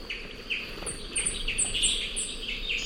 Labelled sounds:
Spectacled Tetraka (Xanthomixis zosterops)
- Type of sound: call
- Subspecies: fulvescens
- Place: Diana, Antsiranana Province, Madagascar
- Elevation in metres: 1100
- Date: 2017-11-09 16:30